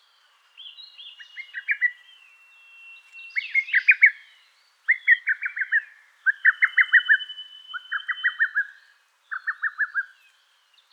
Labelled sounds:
Lesser Cuckoo (Cuculus poliocephalus)
- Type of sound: song
- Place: Hu Ping Shan NNR, Hunan province, China
- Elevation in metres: 1800
- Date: 2017-05-27 09:00
- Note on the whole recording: Evergreen broadleaf secondary forest. Normalised, 8dB NR, 24dB HP 900Hz